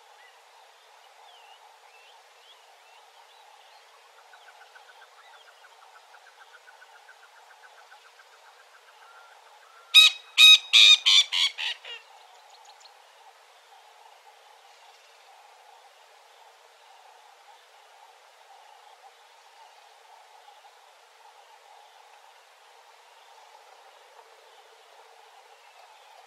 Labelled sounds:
Coqui Francolin (Campocolinus coqui)
- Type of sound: song